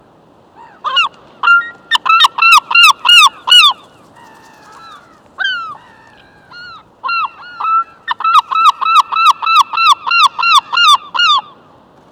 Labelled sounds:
European Herring Gull (Larus argentatus)
- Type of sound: call, song
- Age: adult
- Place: Le Touquet-Paris-Plage, Pas-de-Calais, Hauts-de-France, France
- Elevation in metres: 10
- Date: 2018-04-07 15:00